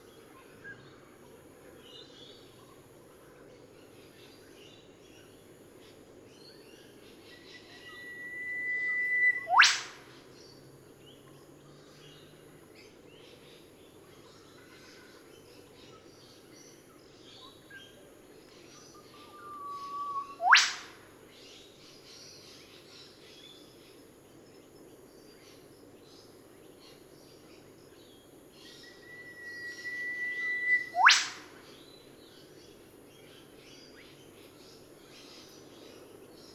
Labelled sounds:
Eastern Whipbird (Psophodes olivaceus)
- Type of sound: song